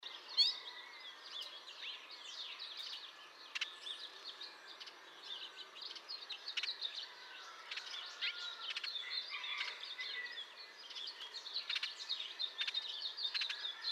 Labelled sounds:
Hooded Oriole (Icterus cucullatus)
- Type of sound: call
- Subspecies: nelsoni
- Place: Alamos, Sonora, Mexico
- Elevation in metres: 300
- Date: 2016-03-20 06:11
- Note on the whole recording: clucks, wheets, and rattle-series of clucks (after 1:25); urban background